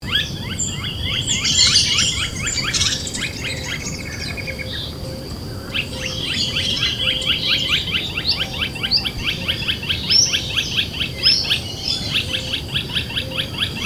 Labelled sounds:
Planalto Woodcreeper (Dendrocolaptes platyrostris)
- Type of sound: song
- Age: adult
- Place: Setor Samambaia, mata seca, perto da UFG-Agronomia, Goiânia-Goiás, Brazil
- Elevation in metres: 750
- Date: 2021-01-20 7:16